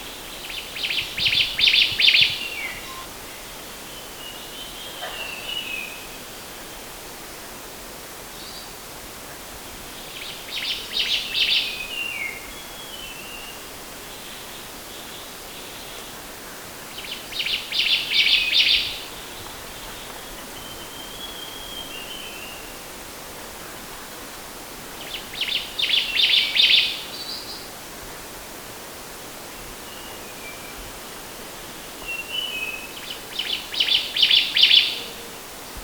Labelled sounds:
Evergreen Forest Warbler (Bradypterus lopezi)
- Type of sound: song
- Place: Nyamigado camp (and day trips from here), Mafwemiro forest, Mpwapwa, Dodoma Region, Tanzania
- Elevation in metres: 1990
- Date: 2019-06-15 09:41